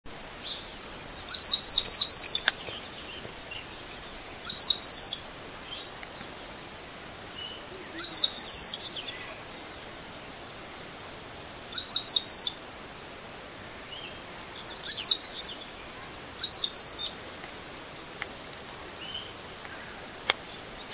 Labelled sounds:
Common Sandpiper (Actitis hypoleucos)
- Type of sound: alarm call
- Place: Kaduyskiy rayon, Vologodskaya oblast', Russian Federation
- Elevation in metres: 110
- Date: 2005-07-04 10:00